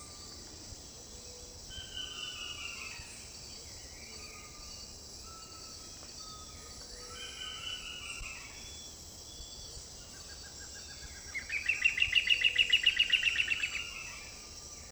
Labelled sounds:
Dusky Antbird (Cercomacroides tyrannina)
- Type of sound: song